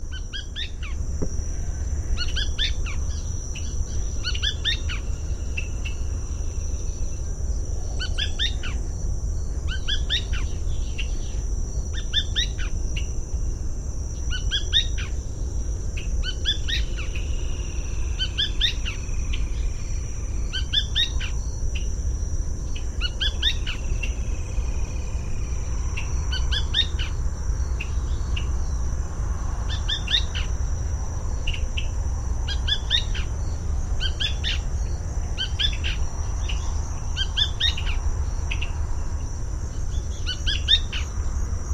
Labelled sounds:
Rufous-breasted Spinetail (Synallaxis erythrothorax)
- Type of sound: song
- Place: Minatitlan, refineria de SAnta Alejandrina, Veracruz, Mexico
- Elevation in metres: 40
- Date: 2015-12-02 10:00
- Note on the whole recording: wildtronics. as always, well inside dense vegetation